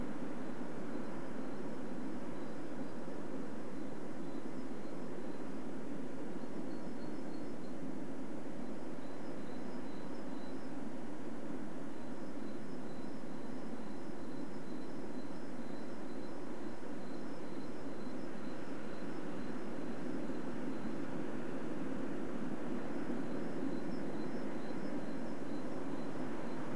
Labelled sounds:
Great Tit (Parus major)
- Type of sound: song
- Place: Beaumont-lès-Valence, Drôme, Auvergne-Rhône-Alpes, France
- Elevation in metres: 150
- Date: 2020-03-30 05:52